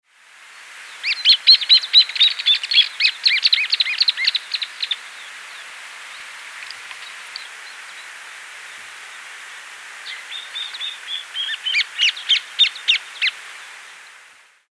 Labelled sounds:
Streak-fronted Thornbird (Phacellodomus striaticeps)
- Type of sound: song
- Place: El Mollar, Tafi del Valle, Argentina
- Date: 1995-01-06